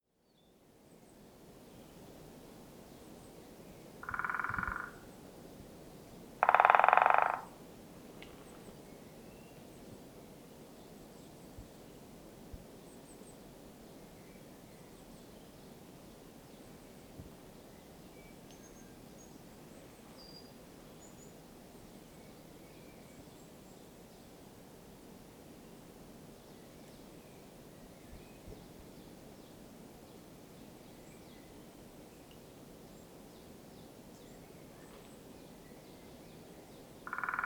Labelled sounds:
Great Spotted Woodpecker (Dendrocopos major)
- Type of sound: drumming
- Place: Ribagorza/Ribagorça (near Benasque), Huesca, Aragón, Spain
- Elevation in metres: 1800
- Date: 2021-04-04 09:00
- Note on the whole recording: Noise-reduction -5db Normalized -6db